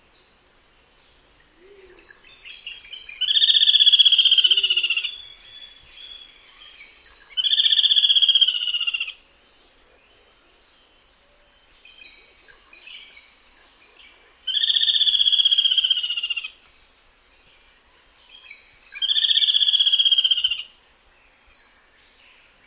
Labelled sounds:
Cinnamon-banded Kingfisher (Todiramphus australasia)